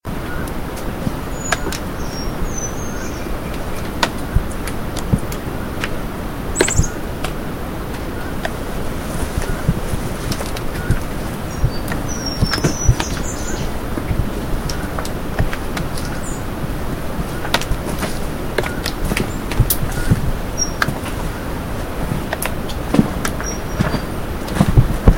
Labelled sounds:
Highland Tinamou (Nothocercus bonapartei)
- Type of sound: song
- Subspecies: plumbeiceps
- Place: Reserva Tapichalaca, Sendero Jocotoco (stakeout), Zamora Chinchipe, Ecuador
- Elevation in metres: 2600
- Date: 2020-02-05 09:53